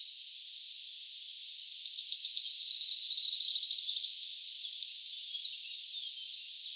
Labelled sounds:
Wood Warbler (Phylloscopus sibilatrix)
- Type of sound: song
- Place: Magliano in Toscana, Provincia di Grosseto, Toscana, Italy
- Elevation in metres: 100
- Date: 2019-04-24 11:30